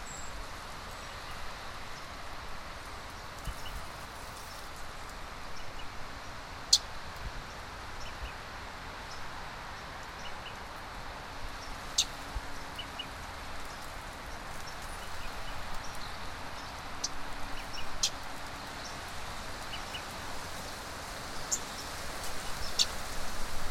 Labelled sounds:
Common Yellowthroat (Geothlypis trichas)